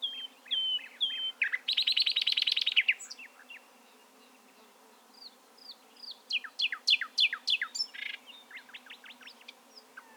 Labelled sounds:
Common Nightingale (Luscinia megarhynchos)
- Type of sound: song